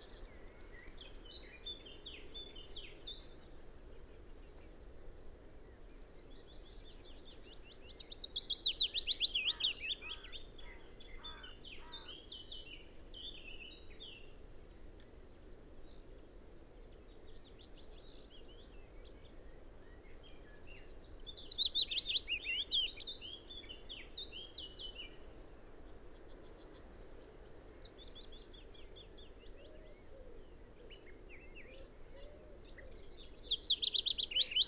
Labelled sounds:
Willow Warbler (Phylloscopus trochilus)
- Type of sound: song